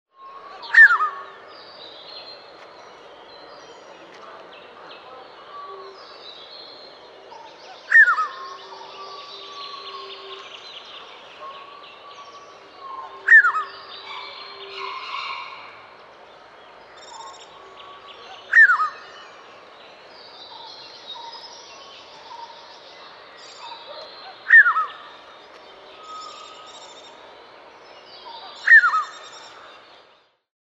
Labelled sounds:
Black-hooded Oriole (Oriolus xanthornus)
- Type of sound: call
- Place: Surrey Birds Sanctuary, Sri Lanka
- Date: 2016-03-25 6:30